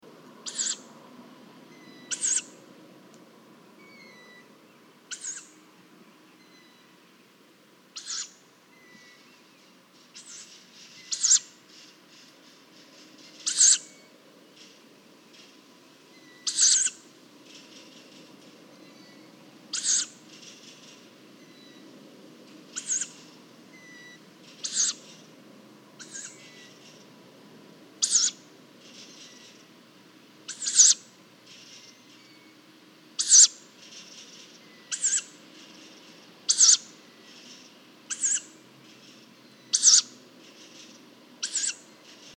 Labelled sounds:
Tawny Owl (Strix aluco)
- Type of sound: begging call
- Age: juvenile
- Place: Rogsta, Hudiksvall County, Gävleborgs län, Sweden
- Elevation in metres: 30
- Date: 2021-06-14 00:23